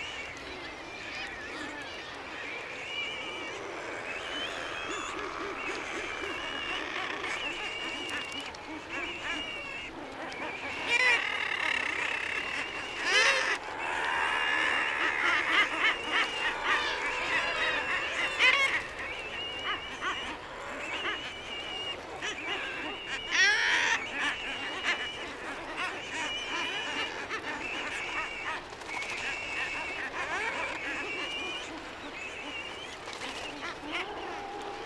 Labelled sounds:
Common Murre (Uria aalge)